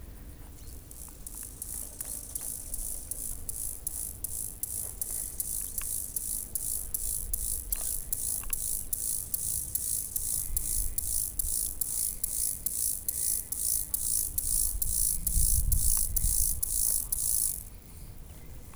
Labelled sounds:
Chorthippus mollis
- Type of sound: calling song
- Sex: male
- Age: adult
- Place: Atlashevo, Cheboksarskiy Rayon, Chuvashia Republic, Russian Federation
- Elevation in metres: 60
- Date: 2023-08-30 09:30